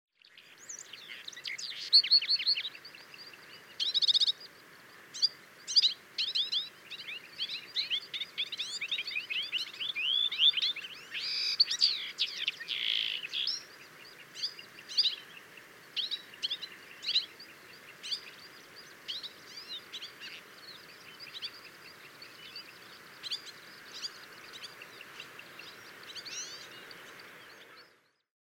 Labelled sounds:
Black-headed Canary (Serinus alario)
- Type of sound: song
- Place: West Coast NP, Langebaan, Western Cape, South Africa
- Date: 2017-09-24 17:00